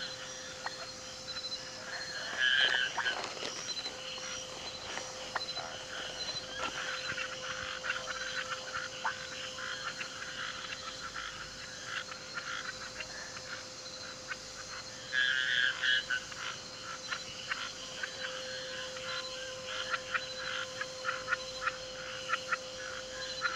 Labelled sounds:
Dendropsophus marmoratus